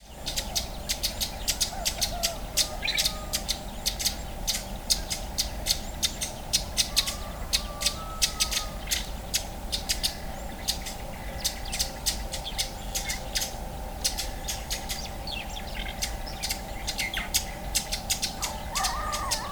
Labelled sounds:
White-browed Sparrow-Weaver (Plocepasser mahali)
- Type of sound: call
- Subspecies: pectoralis
- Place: Simonga, Livingstone, Southern, Zambia
- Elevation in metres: 900
- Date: 2013-03-06 06:30
- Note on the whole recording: Near colony